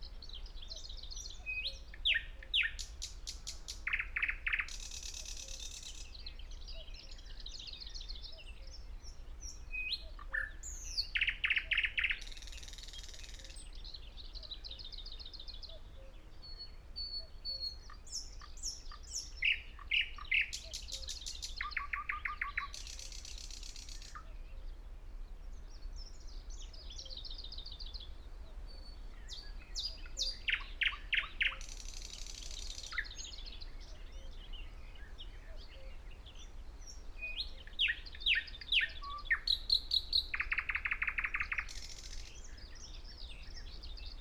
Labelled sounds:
Thrush Nightingale (Luscinia luscinia)
- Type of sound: song